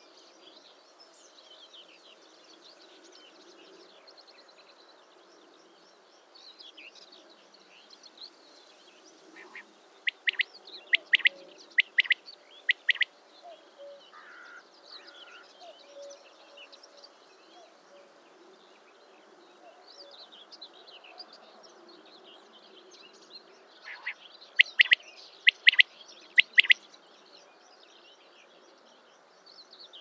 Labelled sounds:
Common Quail (Coturnix coturnix)
- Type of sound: song